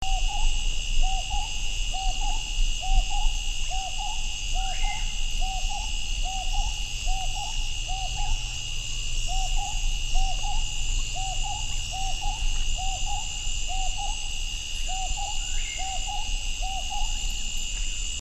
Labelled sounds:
Marbled Wood Quail (Odontophorus gujanensis)
- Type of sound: song
- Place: Mata da Sapucaia - Assentamento Costa Rica, Brazil
- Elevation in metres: 270
- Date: 2009-10-06
- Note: More details this record coming soon in article submetted